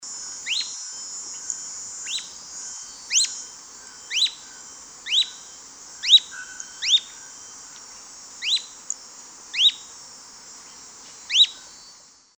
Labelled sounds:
Olivaceous Woodcreeper (Sittasomus griseicapillus)
- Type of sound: call
- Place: Serra do Mar State Park. Santa Virgínia, Brazil
- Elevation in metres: 900
- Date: 2001-08-27 09:40